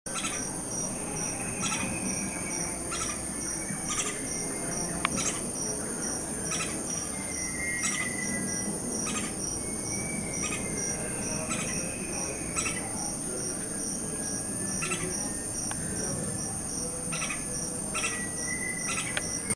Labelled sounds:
Crimson-crested Woodpecker (Campephilus melanoleucos)
- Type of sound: song
- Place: Colombia Puerto Lopez, Rio Humea (meta), Colombia
- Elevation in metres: 100
- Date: 2010-10-11 08:12